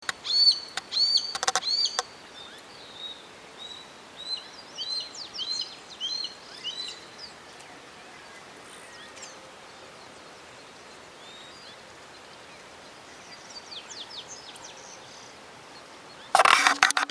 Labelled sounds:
Harris's Hawk (Parabuteo unicinctus)
- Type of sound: call
- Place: Provincia de Imbabura, Ecuador
- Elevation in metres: 2200
- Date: 2018-05-03 08:00